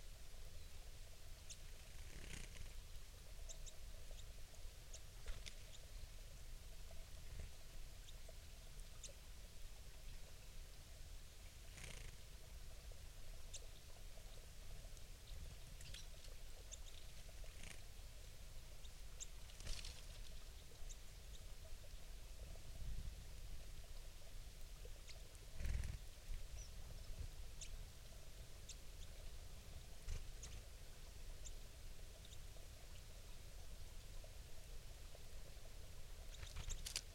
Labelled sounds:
Red Crossbill (Loxia curvirostra)
- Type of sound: call